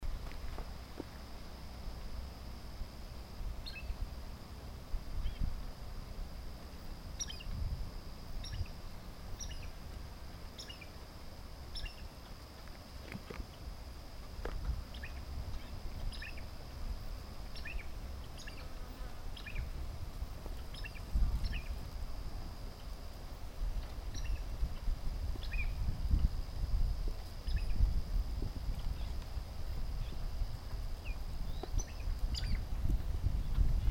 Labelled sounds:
Groove-billed Ani (Crotophaga sulcirostris)
- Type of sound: call
- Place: Carretera hacia Aldea Villa Real, Francisco Morazán, Honduras
- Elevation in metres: 1100
- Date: 2015-11-26 15:30